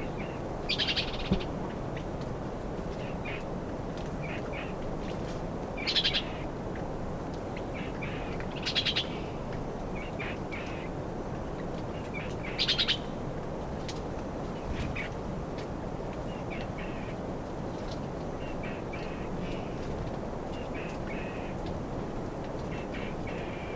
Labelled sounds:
Western Fire-eye (Pyriglena maura)